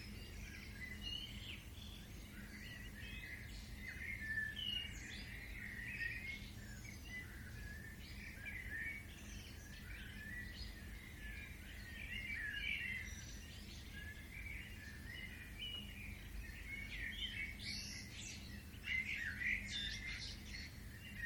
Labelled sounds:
Common Blackbird (Turdus merula)
- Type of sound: song